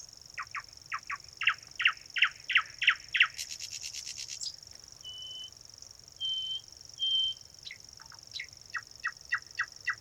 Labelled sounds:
Thrush Nightingale (Luscinia luscinia)
- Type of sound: song